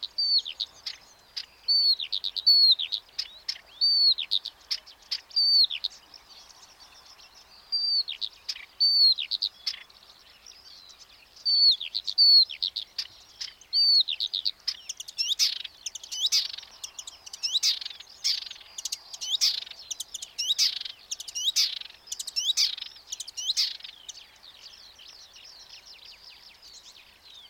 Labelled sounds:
Blyth's Reed Warbler (Acrocephalus dumetorum)
- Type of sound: song